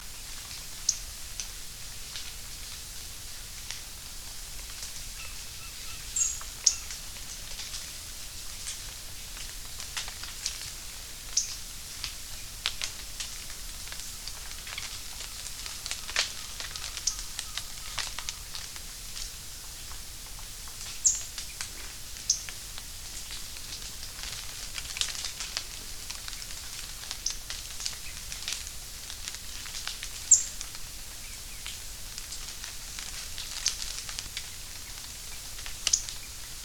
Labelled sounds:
Whiskered Myiobius (Myiobius barbatus)
- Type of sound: call
- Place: Itapoá - Volta Velha, Santa Catarina, Brazil
- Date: 2004-08-10 09:00
- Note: ID certainty 90%. (Archiv. tape 334 side A track 18 seq. B)